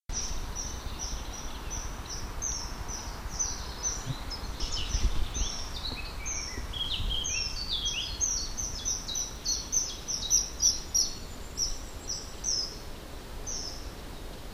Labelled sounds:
Common Kingfisher (Alcedo atthis)
- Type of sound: flight call
- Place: Biscarrosse, Landes, Aquitaine, France
- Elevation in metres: 20
- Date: 2015-06-12 11:00
- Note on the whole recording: Two birds were flying and circling high in the air above a willow thicket while calling loudly. They nest in the bank of a canal between two lakes and are often seen flying over the water. The flight was very fast